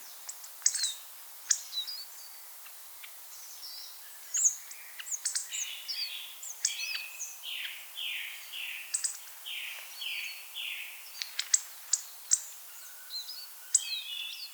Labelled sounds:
Hawfinch (Coccothraustes coccothraustes)